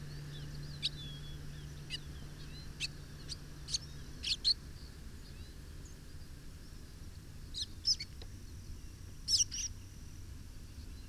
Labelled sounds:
Barn Swallow (Hirundo rustica)
- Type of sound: flight call
- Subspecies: erythrogaster
- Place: Presa San Ildefonso, Aculco, Estado de México, Mexico
- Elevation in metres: 2300
- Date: 2017-08-18 09:30
- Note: wildtronics mono amplified DR05 audacity, amplified and Aufilter Young bird in flight